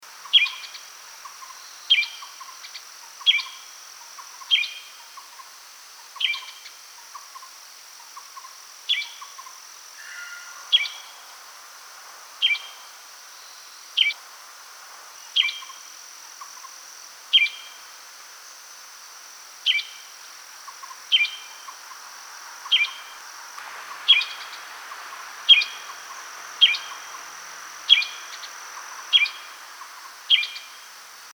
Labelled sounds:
Hill Prinia (Prinia superciliaris)
- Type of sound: song
- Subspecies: dysancrita
- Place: Tapan Road, West Sumatra, Sumatra, Indonesia
- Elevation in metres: 1100
- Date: 2016-07-10 08:26